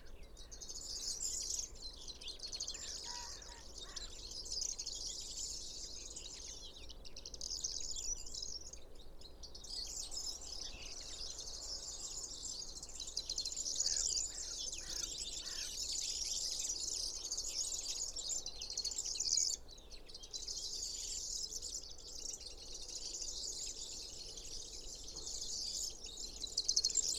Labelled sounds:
Corn Bunting (Emberiza calandra)